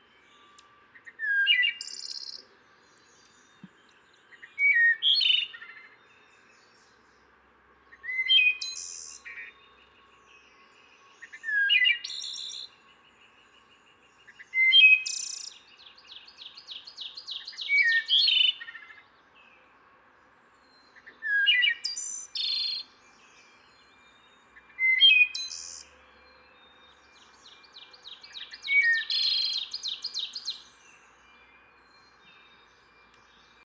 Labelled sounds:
Wood Thrush (Hylocichla mustelina)
- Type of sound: song